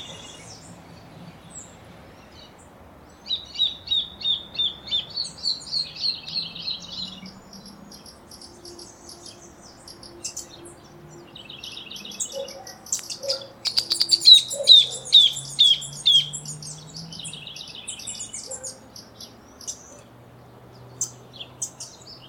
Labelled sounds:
Orange-eyed Thornbird (Phacellodomus erythrophthalmus)
- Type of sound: song